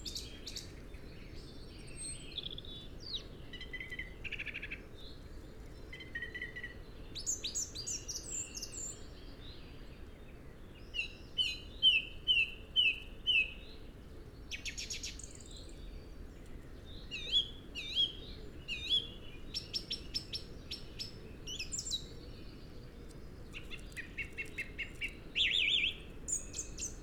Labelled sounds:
Song Thrush (Turdus philomelos)
- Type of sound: song